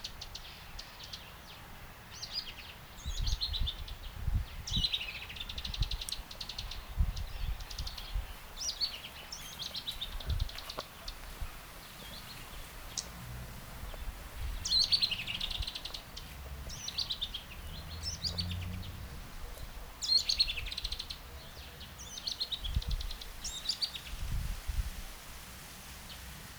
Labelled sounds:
White-backed Mousebird (Colius colius)
- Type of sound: call